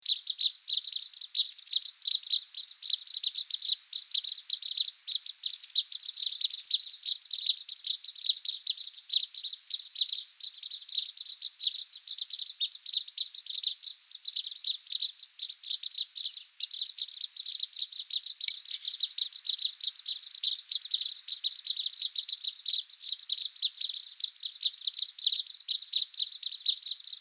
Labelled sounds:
Pygmy Nuthatch (Sitta pygmaea)
- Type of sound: call
- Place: Boulder, Boulder County, Colorado, United States
- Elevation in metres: 2000
- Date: 2015-01-17 12:35
- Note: A flock of Pygmy Nuthatches in a ponderosa pine